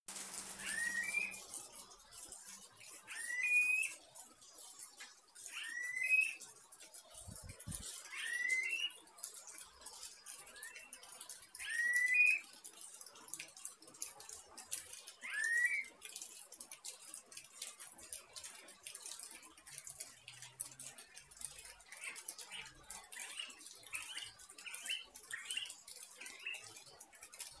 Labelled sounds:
Smooth-billed Ani (Crotophaga ani)
- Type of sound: song
- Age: adult
- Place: Angra dos Reis, Rio de Janeiro, Brazil
- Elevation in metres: 10
- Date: 2020-09-20 12:00